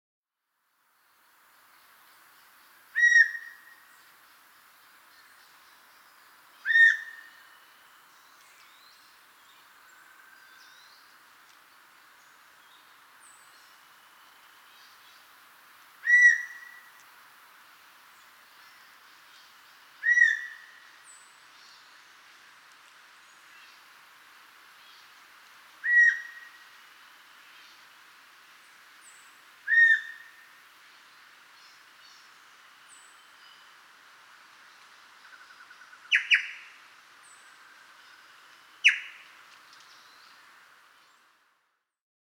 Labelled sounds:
Black-chested Jay (Cyanocorax affinis)
- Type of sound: call
- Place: Metropolitan Park, Panama city, Panama
- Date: 2015-03-08 09:00